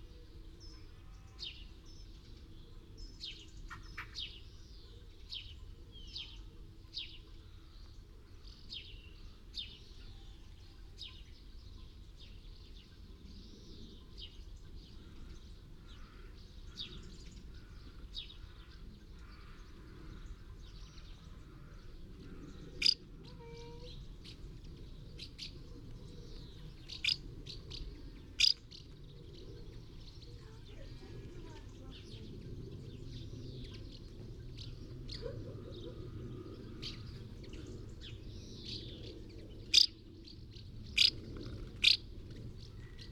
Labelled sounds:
Common House Martin (Delichon urbicum)